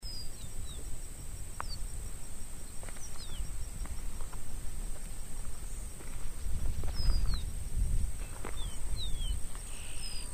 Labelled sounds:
Rufous-rumped Seedeater (Sporophila hypochroma)
- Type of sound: song
- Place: Estancia La Norma II, Alejandra, Santa Fe, Argentina
- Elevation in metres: 40
- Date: 2012-03-04